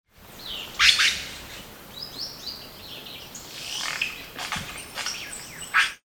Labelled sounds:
Red-rumped Cacique (Cacicus haemorrhous)
- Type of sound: call, song
- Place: Itamaraju, Bahia., Brazil
- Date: 2006-05-03 9:00